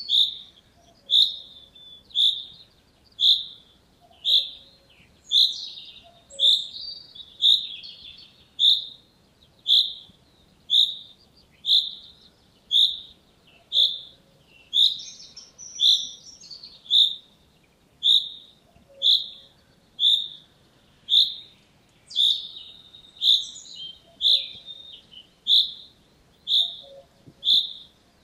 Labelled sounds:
Common Chaffinch (Fringilla coelebs)
- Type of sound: call